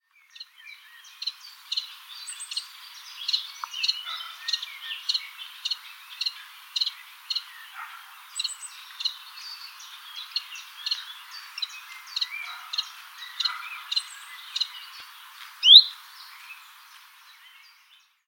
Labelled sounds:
Common Chiffchaff (Phylloscopus collybita)
- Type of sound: song
- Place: Eriskircher Ried FN, Bodenseekreis, Friedrichshafen, Baden-Württemberg, Germany
- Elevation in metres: 400
- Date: 2015-05-14 08:30